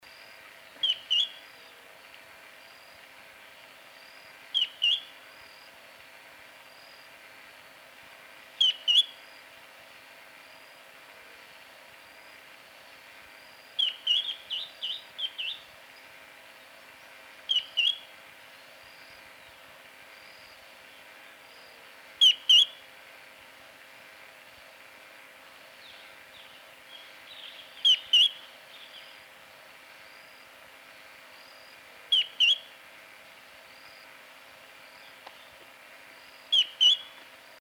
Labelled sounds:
Ferruginous Antbird (Drymophila ferruginea)
- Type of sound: song
- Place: Serra do Matozo - Itaguaí - RJ, Brazil
- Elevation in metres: 700
- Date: 2003-10-18 09:15